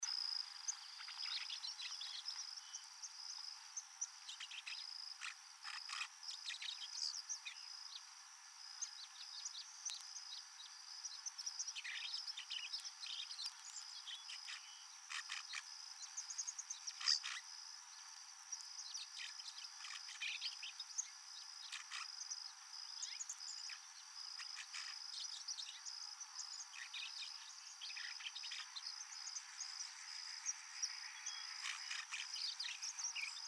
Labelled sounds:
Lark Sparrow (Chondestes grammacus)
- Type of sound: song
- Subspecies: strigatus
- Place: Rodeo, Hidalgo County, New Mexico, United States
- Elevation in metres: 1200
- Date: 2012-08-22 07:47
- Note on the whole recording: chorus of migrant birds, soft song of growls